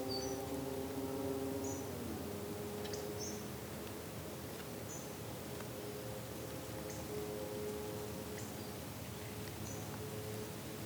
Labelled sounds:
Hawfinch (Coccothraustes coccothraustes)